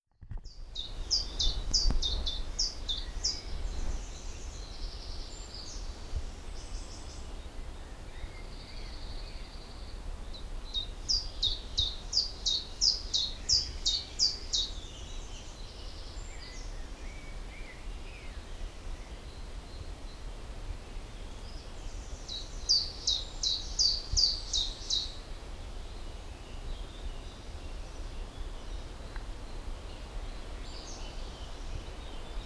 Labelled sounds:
Common Chiffchaff (Phylloscopus collybita)
- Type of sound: song
- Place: San Marco dei Cavoti, Provincia di Benevento, Campania, Italy
- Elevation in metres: 700
- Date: 2016-04-29 09:30